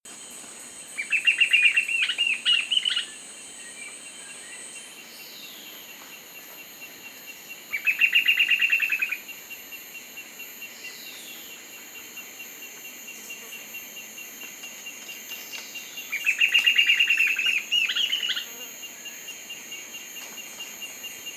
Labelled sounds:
Dusky Antbird (Cercomacroides tyrannina)
- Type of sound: song
- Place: Rio Claro, Doradal, Antioquia, Colombia
- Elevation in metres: 400
- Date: 2018-07-14 10:00